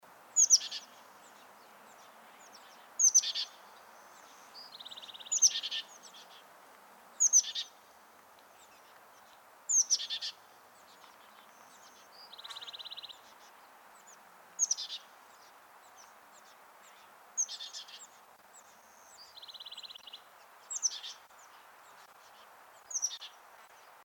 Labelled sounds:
Oak Titmouse (Baeolophus inornatus)
- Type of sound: call
- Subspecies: inornatus
- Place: Walker Pass, Kern, California, United States
- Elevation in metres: 1700
- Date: 1995-06-23 11:00
- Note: kernensis of Grinnell & Miller, included in nominate by Cicero (1996)